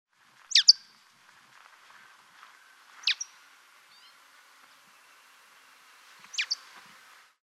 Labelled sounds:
Bristle-crowned Starling (Onychognathus salvadorii)
- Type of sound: flight call
- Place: Sof Omar, Ethiopia
- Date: 2015-12-11 9:30